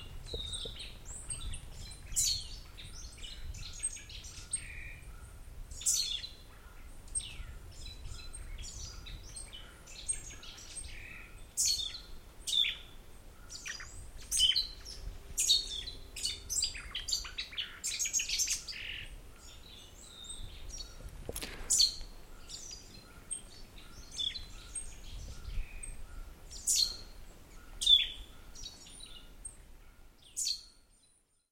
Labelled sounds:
Large-footed Finch (Pezopetes capitalis)